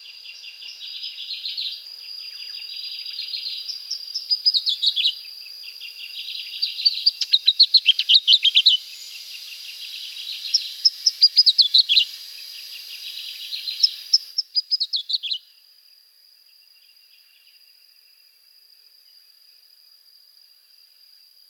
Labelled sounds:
Two-banded Warbler (Myiothlypis bivittata)